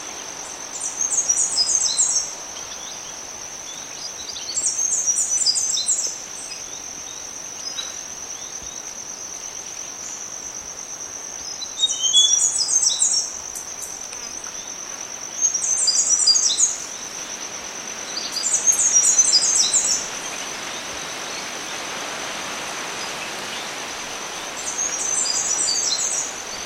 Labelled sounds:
Lompobattang Leaf Warbler (Phylloscopus sarasinorum)
- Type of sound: song
- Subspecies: nesophilus
- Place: Gunung Mahawu, Minahasa, North Sulawesi, Indonesia
- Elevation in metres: 1300
- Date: 2013-09-25 09:00